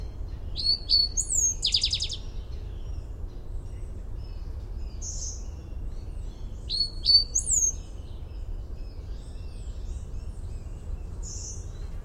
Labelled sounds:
Spotted Towhee (Pipilo maculatus)
- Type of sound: plane, song
- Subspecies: macronyx
- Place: Mex DF entrance Desierto de los Leones, Mexico
- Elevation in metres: 2900
- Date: 2016-07-09 09:30